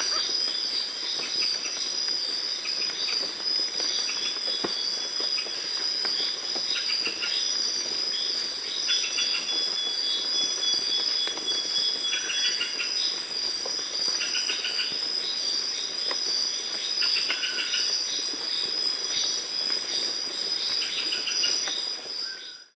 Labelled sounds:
Moluccan Owlet-nightjar (Aegotheles crinifrons)
- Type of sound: song